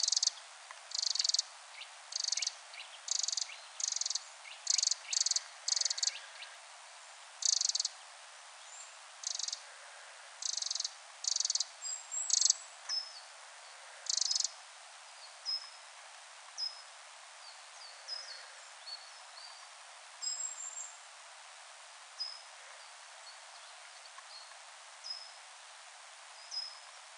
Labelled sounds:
Eurasian Wren (Troglodytes troglodytes)
- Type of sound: call
- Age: juvenile
- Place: Valle de Lecrín (near Lentegí), Granada, Andalusia, Spain
- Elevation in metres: 1200
- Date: 2022-08-07 07:39